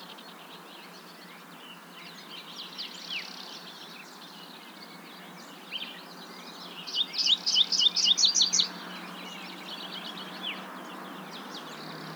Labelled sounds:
MacGillivray's Warbler (Geothlypis tolmiei)
- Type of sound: song